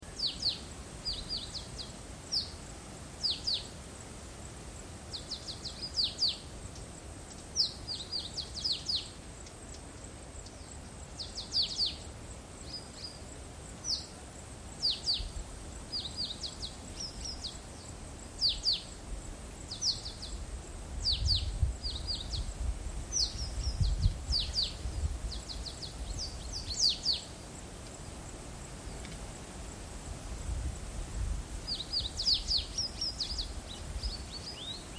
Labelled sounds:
African Pied Wagtail (Motacilla aguimp)
- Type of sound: song
- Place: Kilifi County, Kenya
- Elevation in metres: 0
- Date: 2018-02-22 17:30
- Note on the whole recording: About 10 of them near the side of the road on a telephone line. The area is near a beach. They looked like pied wagtails and I strongly suspect they were but for their behaviour which was almost that of a bee-eater so I am not quite sure